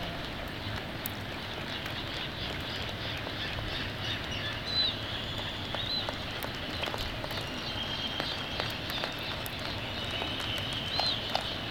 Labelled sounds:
Laysan Albatross (Phoebastria immutabilis)